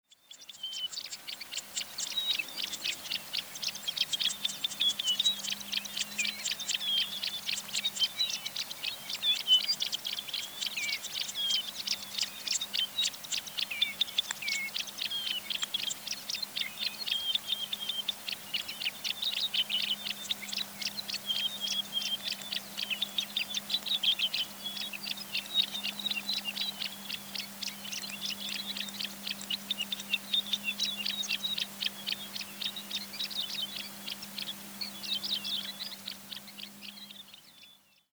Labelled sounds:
Melodious Lark (Mirafra cheniana)
- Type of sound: call, flight call, song
- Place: Vlaklaagte Grasslands, Bronkhorstspruit, Gauteng, South Africa
- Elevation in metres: 1400
- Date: 2016-12-31 06:00
- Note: Not the normal song. A strange, rapid, continuous subsong-type vocalisation, given by an excited bird hovering just above the grass. Includes some mimicry. Also interacted with a conspecific, chasing the latter around and landing occasionally in the grass before taking up this call again